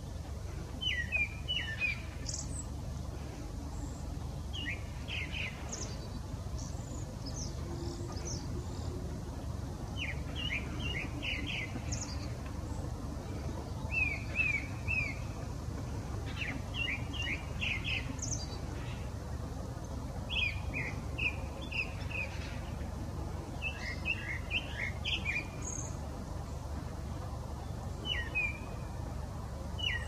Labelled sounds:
Grey-backed Thrush (Turdus hortulorum)
- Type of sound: call